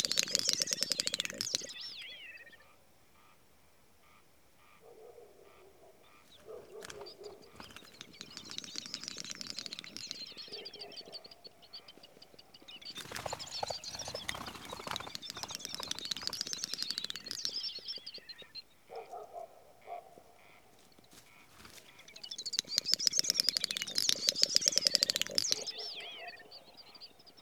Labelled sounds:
Great Snipe (Gallinago media)